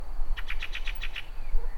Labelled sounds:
Fieldfare (Turdus pilaris)
- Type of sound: alarm call
- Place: Tiebelmündung, Steindorf am Ossiacher See, Feldkirchen, Kärnten, Austria
- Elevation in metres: 500
- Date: 2020-06-18 21:21